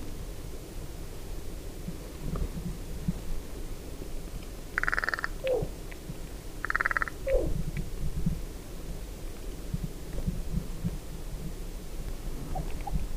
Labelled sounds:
Carrion Crow (Corvus corone)
- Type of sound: call